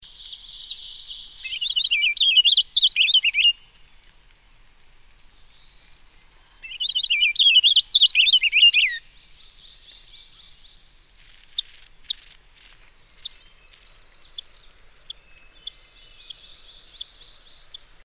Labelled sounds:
Purple Finch (Haemorhous purpureus)
- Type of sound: call, song
- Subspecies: purpureus
- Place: Aroostook NWR, Aroostook Co., Maine, United States
- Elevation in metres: 200
- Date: 2011-05-29 19:00
- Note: natural vocalization; song and then flight calls from an adult male plumaged bird